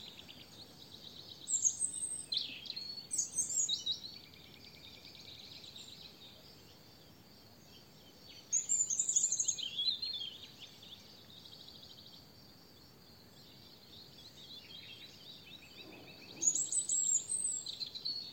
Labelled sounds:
European Robin (Erithacus rubecula)
- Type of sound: song
- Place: Cuenca Alta del Manzanares (near Miraflores de la Sierra), Madrid, Community of Madrid, Spain
- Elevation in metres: 1000
- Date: 2020-05-20 8:54